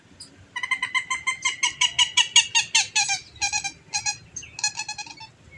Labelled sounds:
Common Gallinule (Gallinula galeata)
- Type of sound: aberrant, song
- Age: adult
- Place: Butare, Coro (near Coro), Colina, Falcón, Venezuela
- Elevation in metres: 0
- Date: 2020-12-25 07:00